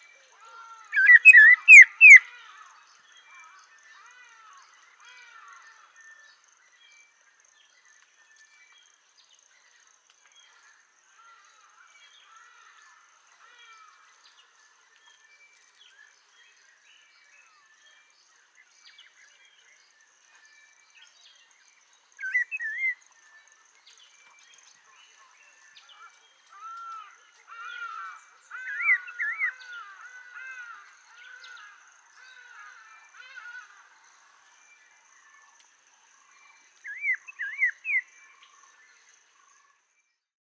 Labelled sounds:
Red-capped Robin-Chat (Cossypha natalensis)
- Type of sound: song